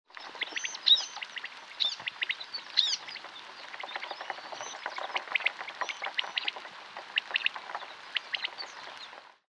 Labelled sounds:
Common Quail (Coturnix coturnix)
- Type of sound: song
- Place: Plains around Chelinda, Nyika NP, Malawi
- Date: 2017-12-11 17:00
- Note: Song in the rain